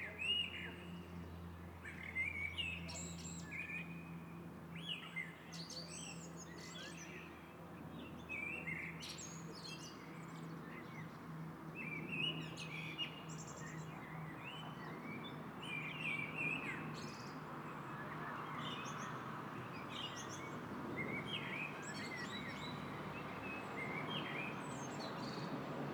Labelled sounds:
Common Blackbird (Turdus merula)
- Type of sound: song